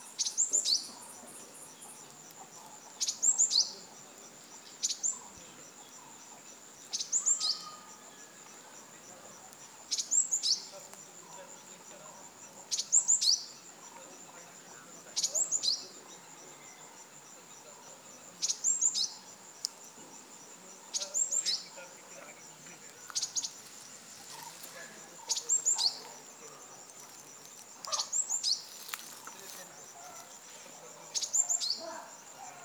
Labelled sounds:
Cinereous Tit (Parus cinereus)
- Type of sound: song